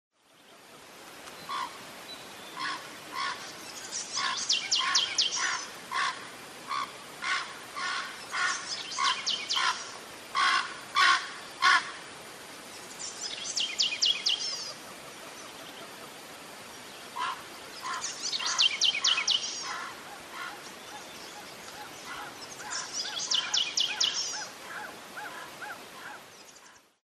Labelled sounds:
Comb Duck (Sarkidiornis sylvicola)
- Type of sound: flight call
- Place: Reserva Natural La Ceiba (Zapotillo - Loja) Chaquiro, Ecuador
- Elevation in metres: 240
- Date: 2015-02-26 08:00